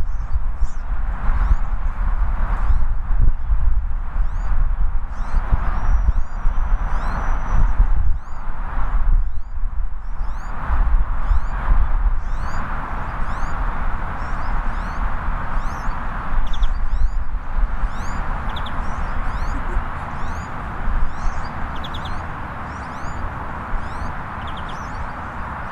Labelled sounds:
European Serin (Serinus serinus)
- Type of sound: call